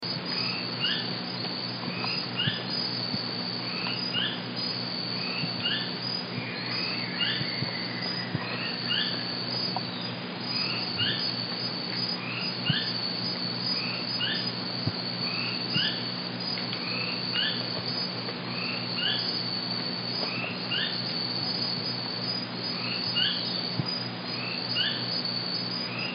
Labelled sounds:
Chestnut-throated Spinetail (Synallaxis cherriei)
- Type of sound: call
- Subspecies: cherriei
- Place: Cristalino Jungle Lodge, MT, Brazil
- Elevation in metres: 260
- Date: 2004-03-31
- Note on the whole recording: Serra trail. Filtered above 5000Hz